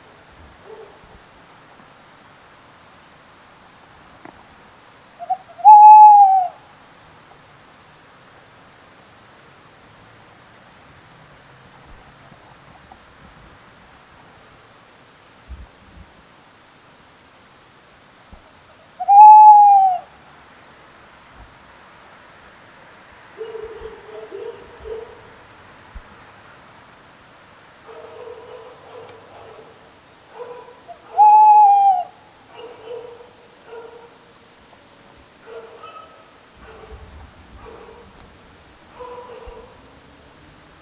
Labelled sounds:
Tawny Owl (Strix aluco)
- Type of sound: call